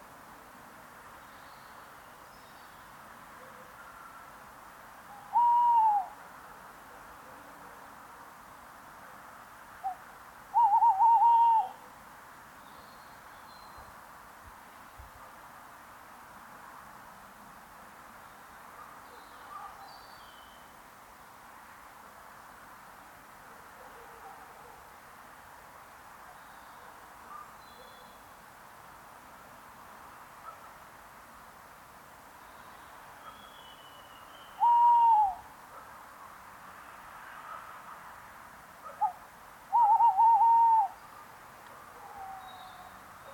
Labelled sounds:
Tawny Owl (Strix aluco)
- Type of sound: song